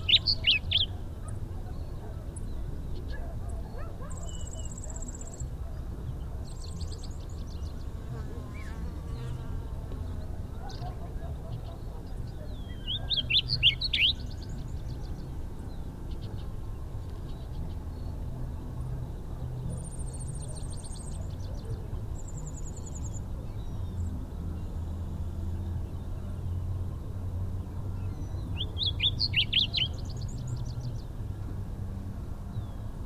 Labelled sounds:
Blue Grosbeak (Passerina caerulea)
- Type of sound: song